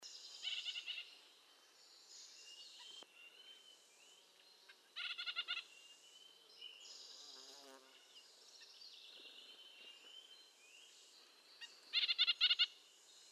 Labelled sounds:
White-breasted Nuthatch (Sitta carolinensis)
- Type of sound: call, song
- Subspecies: mexicana
- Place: Mesa El Campanero, Yécora, Sonora, Mexico
- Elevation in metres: 2100
- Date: 2018-07-28 06:01